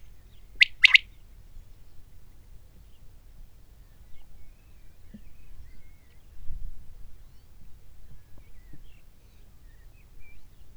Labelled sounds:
Common Quail (Coturnix coturnix)
- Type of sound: song